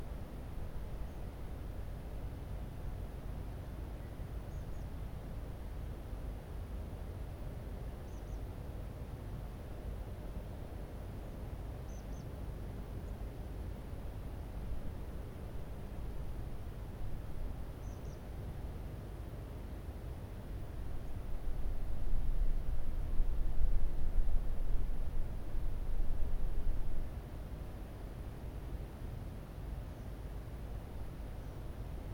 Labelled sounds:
Tree Pipit (Anthus trivialis)
- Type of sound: nocturnal flight call
- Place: Bodegraven, Bodegraven-Reeuwijk, Zuid-Holland, Netherlands
- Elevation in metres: 0
- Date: 2021-09-14 3:02